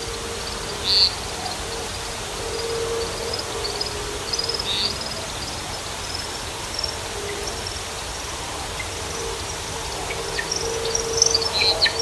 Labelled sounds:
American Woodcock (Scolopax minor)